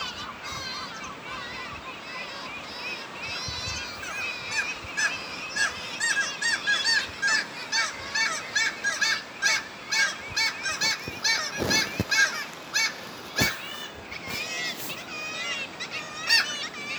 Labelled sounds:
Black-legged Kittiwake (Rissa tridactyla)
- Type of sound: call